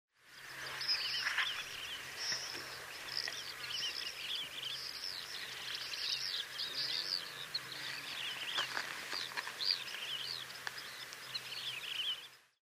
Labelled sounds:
African Black Swift (Apus barbatus)
- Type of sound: call
- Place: Xumeni Forest, Kwazulu-Natal, South Africa
- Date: 2014-10-29 10:00